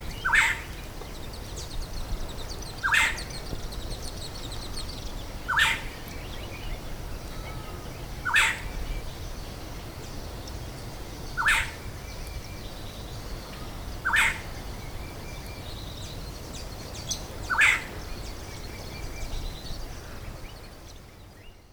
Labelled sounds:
Black-headed Gonolek (Laniarius erythrogaster)
- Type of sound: song
- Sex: female, male
- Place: Botanical Gardens Entebbe, Wakisso District, Uganda
- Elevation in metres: 1100
- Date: 2013-06-09 07:00